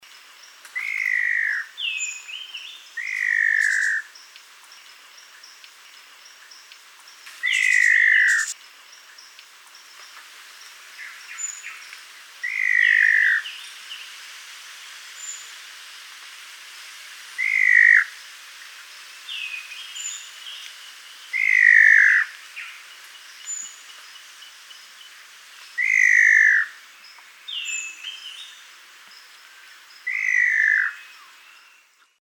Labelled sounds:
Giant Antshrike (Batara cinerea)
- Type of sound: call
- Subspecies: cinerea
- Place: Parque do Zizo, Sao Paulo state, Brazil
- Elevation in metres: 650
- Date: 2006-11-08 15:34
- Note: Call A. Classification as in our DVD-ROM 'Birds of Brazil' Humid forest. Male. After playback